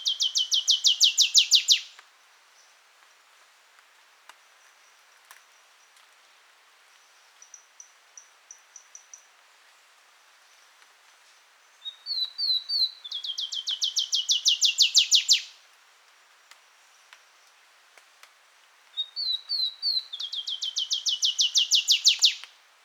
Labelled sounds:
Buff-rumped Warbler (Myiothlypis fulvicauda)
- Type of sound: song